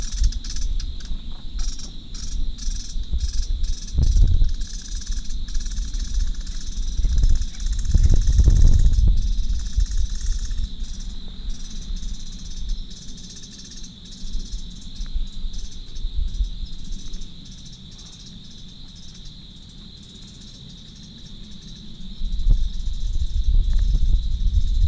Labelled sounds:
Wrentit (Chamaea fasciata)
- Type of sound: call
- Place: San Dimas Canyon, San Gabriel Mountains, Los Angeles County, California, United States
- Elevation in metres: 440
- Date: 2018-11-24 16:52
- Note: "chattering" calls from two wrentits. The vocalizations are at distinctly different picthes. Recorded at a range of 1-2 meters for the louder birds and about 3 meters from the other one. The birds were in a laurel sumac. Equipment: Sony PCM-M10 recorder with no external microphone. The sounds saturated a few times and wind is also audible